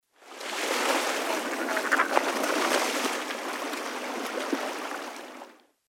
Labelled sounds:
Southern Royal Albatross (Diomedea epomophora)
- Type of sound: call
- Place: Stewart Island, Southland, New Zealand
- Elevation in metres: 0
- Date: 2016-11-11 12:00
- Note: Aggressive vocalizations from an individual tussling with other Thalassarche albatrosses for chum off boat on ocean within sight of land